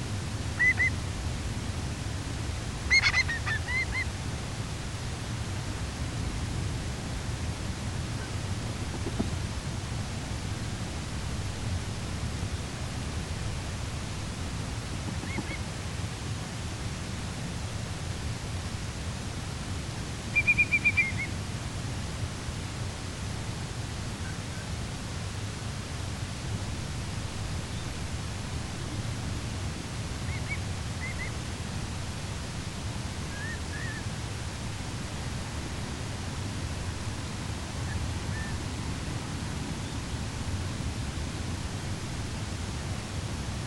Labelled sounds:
Eurasian Whimbrel (Numenius phaeopus)
- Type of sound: nocturnal flight call